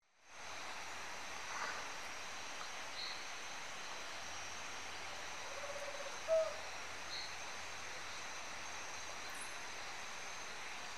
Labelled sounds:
Tropical Screech Owl (Megascops choliba)
- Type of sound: song
- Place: La Palmera, Villavicencio, Meta, Colombia
- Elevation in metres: 400
- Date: 2018-05-11 21:00